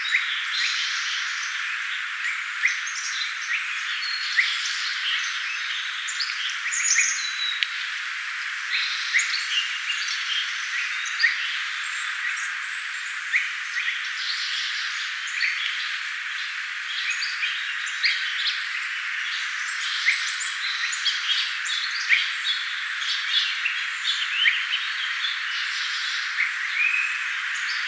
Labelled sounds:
Swainson's Thrush (Catharus ustulatus)